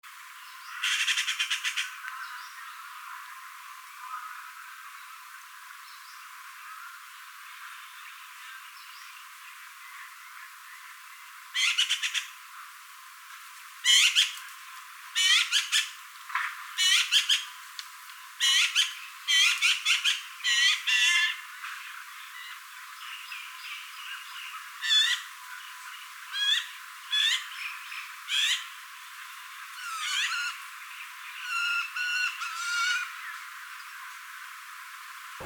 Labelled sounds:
Eurasian Magpie (Pica pica)
- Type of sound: begging call, call
- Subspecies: bactriana
- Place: Tashkent, Tashkent Province, Uzbekistan
- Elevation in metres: 440
- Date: 2014-05-11 08:00